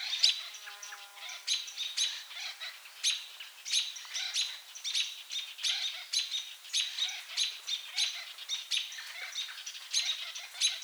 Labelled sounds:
American Robin (Turdus migratorius)
- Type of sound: alarm call